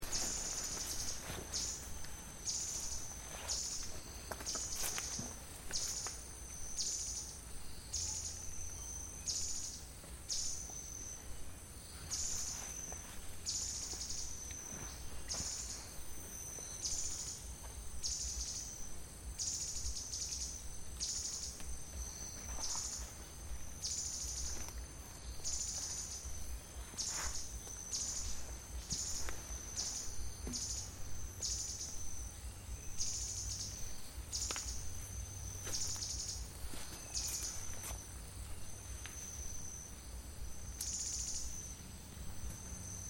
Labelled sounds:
Grey-headed Canary-flycatcher (Culicicapa ceylonensis)
- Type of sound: alarm call
- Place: Teak plantation, Vientiane Prefecture, Laos
- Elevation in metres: 200
- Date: 2018-11-10 18:30